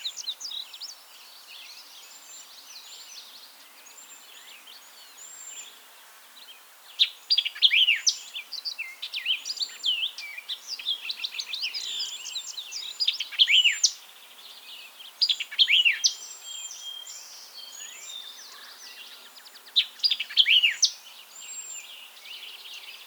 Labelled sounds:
White-eyed Vireo (Vireo griseus)
- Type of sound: song